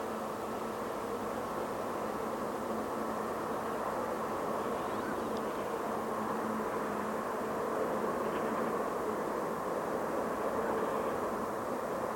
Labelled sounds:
Northern Pintail (Anas acuta)
- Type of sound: flight call, nocturnal flight call
- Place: Chesterton, Cambridge, United Kingdom
- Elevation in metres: 10
- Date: 2020-04-01 03:04
- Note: Display call of male Pintail in flight at night. Call clearest at 0:04.5. Identification based on XC340603